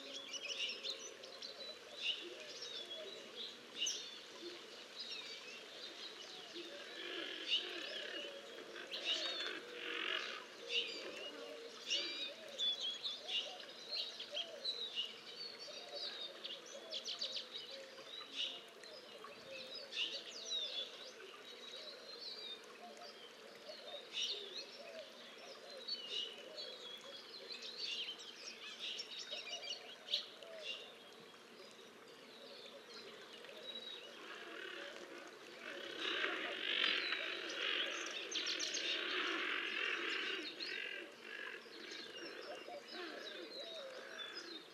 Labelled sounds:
Band-tailed Pigeon (Patagioenas fasciata)